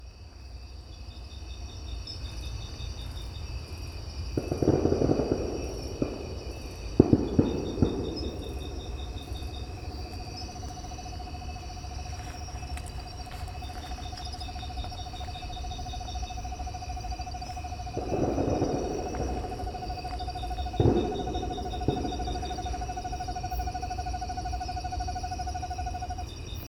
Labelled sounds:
Black-capped Screech Owl (Megascops atricapilla)
- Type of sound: song
- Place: Joinville, Santa Catarina, Brazil
- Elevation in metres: 10
- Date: 2011-10-29 20:00